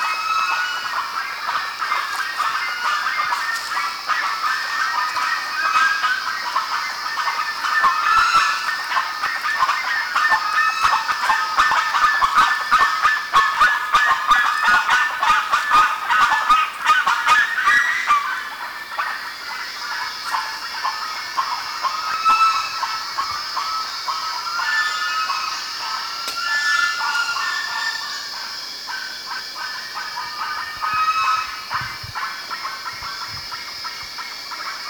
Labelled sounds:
Cauca Guan (Penelope perspicax)